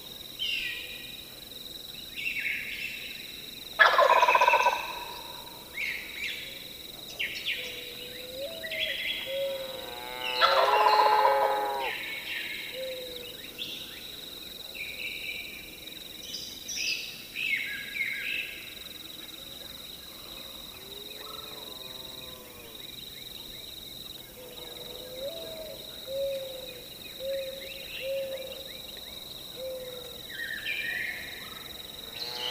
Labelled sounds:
Wild Turkey (Meleagris gallopavo)
- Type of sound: song